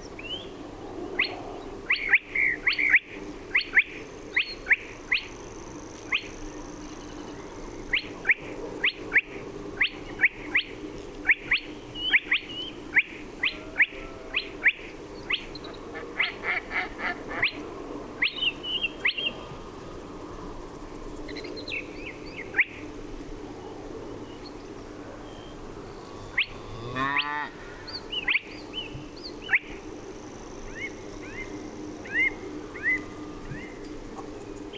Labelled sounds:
Spotted Crake (Porzana porzana)
- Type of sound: song